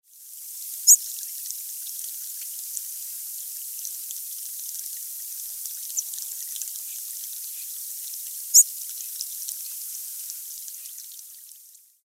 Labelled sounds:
White-winged Diuca Finch (Diuca speculifera)
- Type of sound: song
- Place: PN Lauca, XV Region, Chile
- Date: 2001-07-30